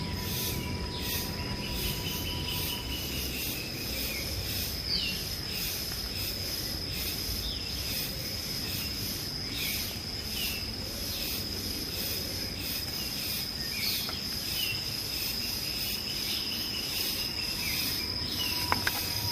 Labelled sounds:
Lesser Woodcreeper (Xiphorhynchus fuscus)
- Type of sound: song
- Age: adult
- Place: PN Iguacu, Parana state, Brazil
- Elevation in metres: 220
- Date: 2023-11-22 5:30
- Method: in the hand
- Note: Mata atlântica típica. Presumo que seja um arapaçu verde